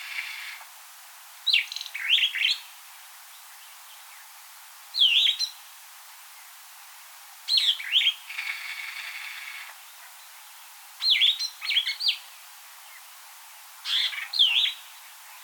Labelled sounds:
Superb Starling (Lamprotornis superbus)
- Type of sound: song